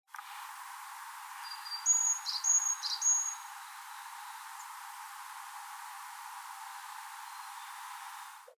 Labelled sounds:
Varied Tit (Sittiparus varius)
- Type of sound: song
- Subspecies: varius
- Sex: male
- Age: adult
- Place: Daejeon, Daejeon, South Korea
- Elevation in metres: 130
- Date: 2018-05-10 09:30